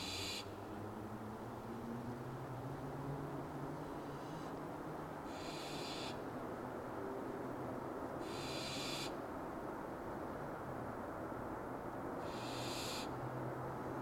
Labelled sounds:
Western Barn Owl (Tyto alba)